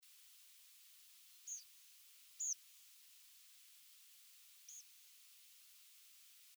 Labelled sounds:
Tree Pipit (Anthus trivialis)
- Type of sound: call, flight call, trekroep
- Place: Zweefvliegveld Maldens Vlak, Heumen, Gelderland, Netherlands
- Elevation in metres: 30
- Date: 2017-09-29 10:30